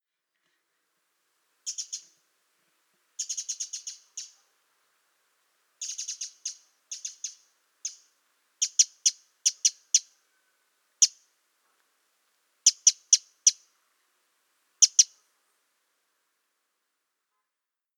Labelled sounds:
Eurasian Wren (Troglodytes troglodytes)
- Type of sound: alarm call
- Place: Monte Baldo, Verona, Veneto, Italy
- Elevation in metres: 1500
- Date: 2014-08-21 10:00